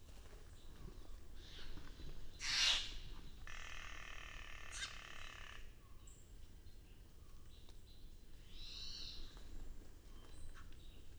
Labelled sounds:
Steller's Jay (Cyanocitta stelleri)
- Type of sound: call
- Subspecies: restricta
- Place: San Pablo Etla, San Pablo Etla, Oaxaca, Mexico
- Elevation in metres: 2300
- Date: 2023-07-01 10:08